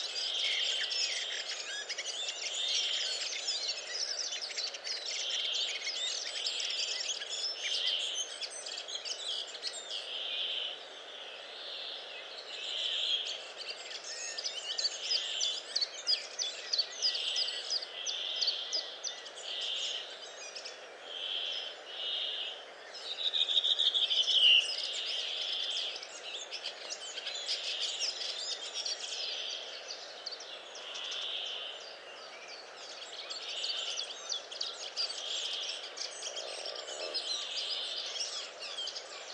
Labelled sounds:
Redwing (Turdus iliacus)
- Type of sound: song